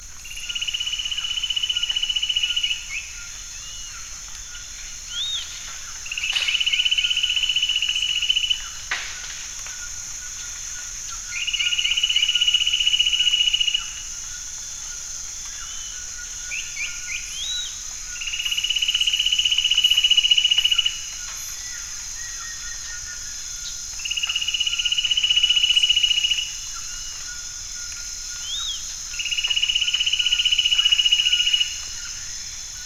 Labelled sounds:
Trilling Gnatwren (Ramphocaenus melanurus)
- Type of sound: song
- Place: Gareno Lodge, Napo, Ecuador
- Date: 2006-02-18 08:00
- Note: ID certainty 95%. (Archiv. tape 193 side A track 27 seq. B)